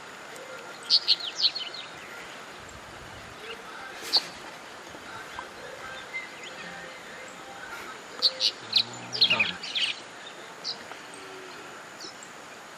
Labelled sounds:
Brown-chested Martin (Progne tapera)
- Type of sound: song
- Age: adult
- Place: Monte Alegre, Comunidade Tinguizal Kalunga, Goiás, Brazil
- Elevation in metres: 460
- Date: 2023-03-24 10:57
- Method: in the hand